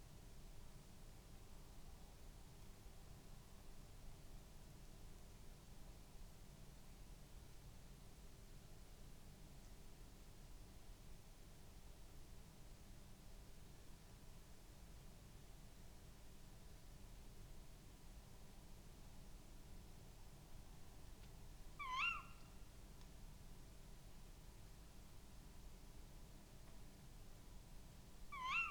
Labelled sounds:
Tawny Owl (Strix aluco)